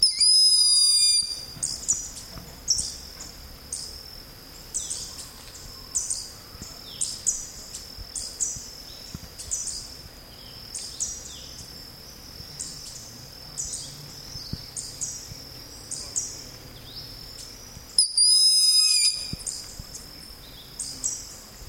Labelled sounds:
Broad-winged Hawk (Buteo platypterus)
- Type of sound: call
- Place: Parque Nacional Yacambú, Lara, Venezuela
- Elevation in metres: 1800
- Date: 2012-02-07 11:30
- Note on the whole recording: Bird photographed